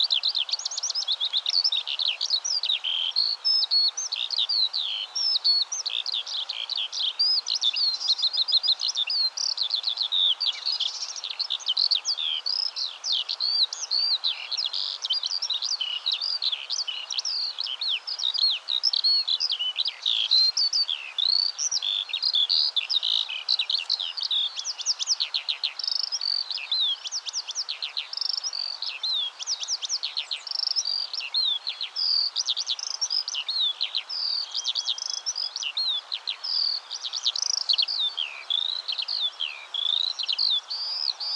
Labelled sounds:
Eurasian Skylark (Alauda arvensis)
- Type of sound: song